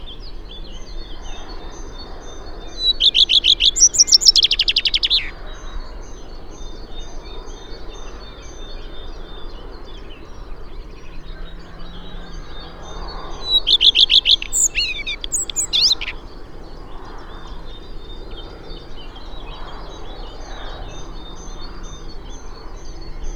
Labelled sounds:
Common Redstart (Phoenicurus phoenicurus)
- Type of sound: song